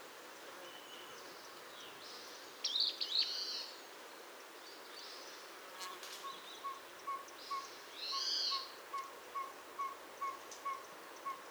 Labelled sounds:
Mountain Pygmy Owl (Glaucidium gnoma)
- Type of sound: call